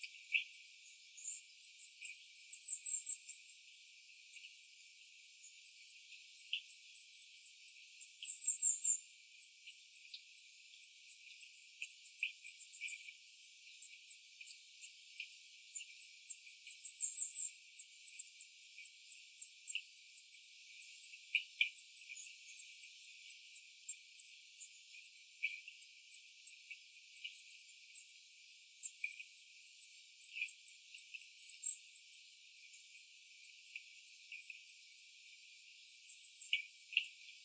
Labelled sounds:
Goldcrest (Regulus regulus)
- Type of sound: call